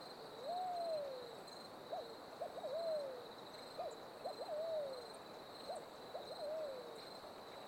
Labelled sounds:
Red-billed Pigeon (Patagioenas flavirostris)
- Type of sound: song
- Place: Provincia de Cartago, Costa Rica
- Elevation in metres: 1500
- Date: 2018-12-05 07:00
- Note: Unedited record. ME66+H5N